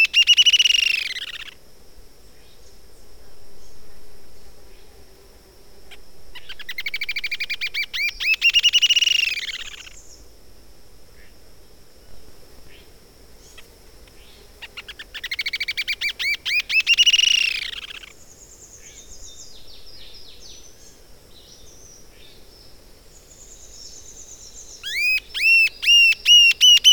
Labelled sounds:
Rufous-tailed Jacamar (Galbula ruficauda)
- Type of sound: song